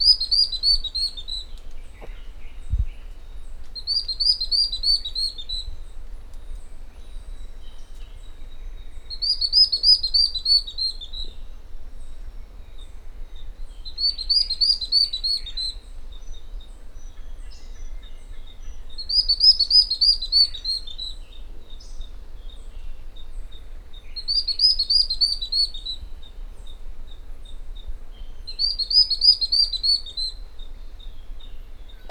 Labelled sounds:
White-bibbed Antbird (Myrmoderus loricatus)
- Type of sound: song